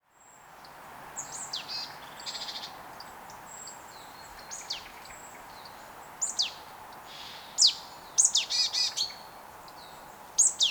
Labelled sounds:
Marsh Tit (Poecile palustris)
- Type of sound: call
- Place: Wingert, Schlins, Vorarlberg, Austria
- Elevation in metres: 550
- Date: 2021-10-24 09:02
- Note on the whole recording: forest edge, Chiffchaff and Marsh Tit in a small tree (Acer campestre), from beginning to the end voiceless "tk"-calls (Phylloscopus collybita), at (0:37) flight calls of a Wren, just before calls of Robin